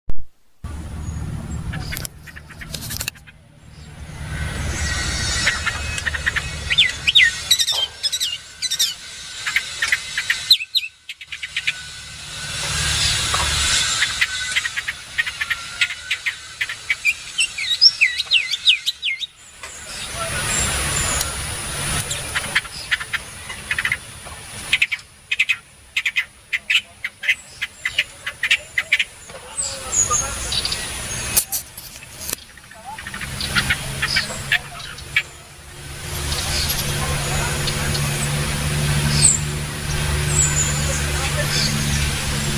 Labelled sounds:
Chilean Mockingbird (Mimus thenca)
- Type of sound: song
- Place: Mahuida, La Reina, Santiago, Chile
- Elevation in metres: 750
- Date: 2007-04-17 10:39